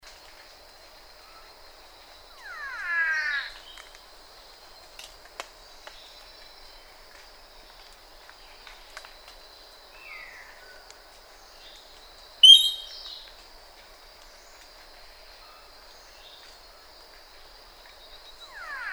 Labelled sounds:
Long-tailed Manakin (Chiroxiphia linearis)
- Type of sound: call, song
- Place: Puntarenas, Costa Rica
- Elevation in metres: 1400
- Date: 2013-05-29 07:05
- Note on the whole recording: var calls by male